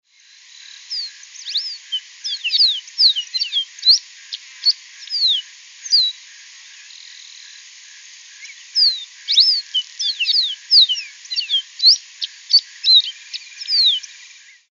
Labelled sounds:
Marsh Seedeater (Sporophila palustris)
- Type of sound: song
- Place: Ruta 39, Corrientes, Argentina
- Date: 2003-12-04